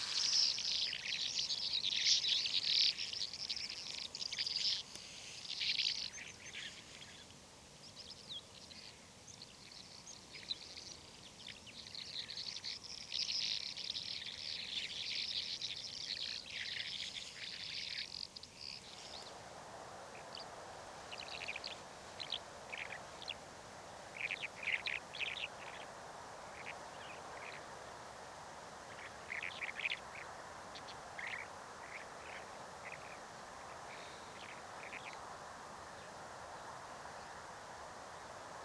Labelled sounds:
Calandra Lark (Melanocorypha calandra)
- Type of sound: call, flight call, flock of dozen of birds
- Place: Mas Chauvet / ISTRES, France
- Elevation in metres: 30
- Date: 2021-11-21 10:00